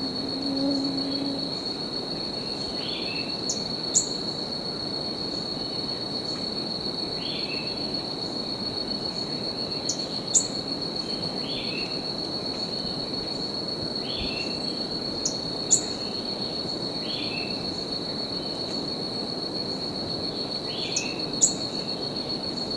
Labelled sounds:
Bronzy Inca (Coeligena coeligena)